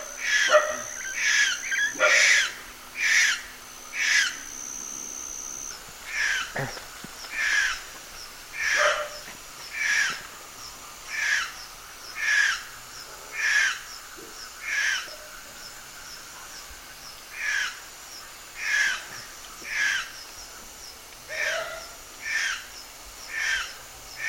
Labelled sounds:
Sulawesi Masked Owl (Tyto rosenbergii)
- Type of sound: call